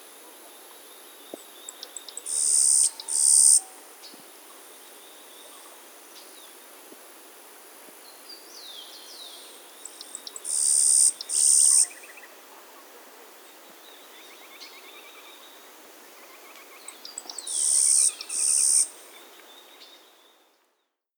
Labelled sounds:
Yellow-browed Sparrow (Ammodramus aurifrons)
- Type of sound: song
- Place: Napo: V.Sumaco: 1 km S "Wild Sumaco Lodge", Ecuador
- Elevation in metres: 1500
- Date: 2017-10-19 10:30